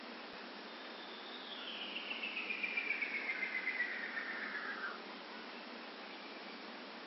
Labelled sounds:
Elegant Woodcreeper (Xiphorhynchus elegans)
- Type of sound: song
- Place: Near Faz Araçatuba, Lambari D'Oeste, Mato Grosso, Brazil
- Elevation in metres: 220
- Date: 2013-06-26 08:30